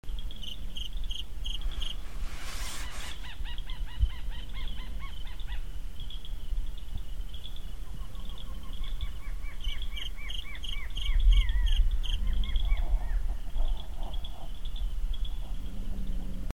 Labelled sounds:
Koepcke's Screech Owl (Megascops koepckeae)
- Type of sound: song?
- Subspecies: koepckeae
- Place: Corral Grande, Zona Reservada Laquipampa, Ferrenafe, Lambayeque, Peru
- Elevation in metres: 1840
- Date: 2006-02-24
- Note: two birds apparently moving about. calls sound more excited than duet (XC5526) which was recorded a while later at the same spot. not seen